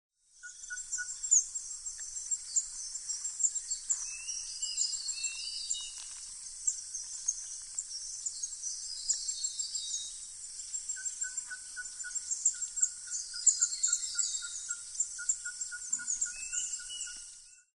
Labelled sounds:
Chestnut-capped Flycatcher (Erythrocercus mccallii)
- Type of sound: call
- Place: Bobiri Butterfly Reserve, Ghana
- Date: 2022-03-20 08:00